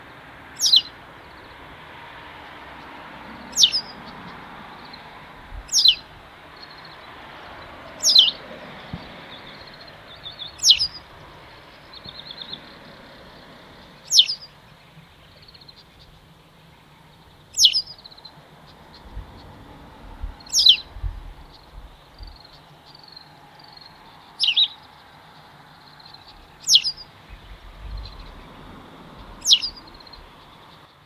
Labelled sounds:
White Wagtail (Motacilla alba)
- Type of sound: call
- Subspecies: lugens
- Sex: male
- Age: adult
- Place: Lake Furen (site 3) Hokkaido, Japan
- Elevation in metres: 20
- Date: 2019-06-07 05:40
- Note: The calls are discrete and said to be disyllabic and this can be seen on the waveform but the sonogram suggests it is single complex note. Notes are repeated every 2-3 seconds